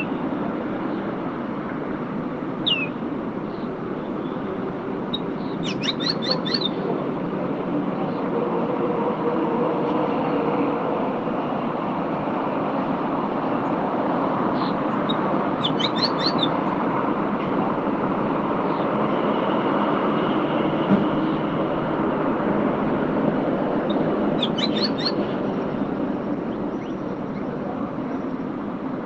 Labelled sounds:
Carib Grackle (Quiscalus lugubris)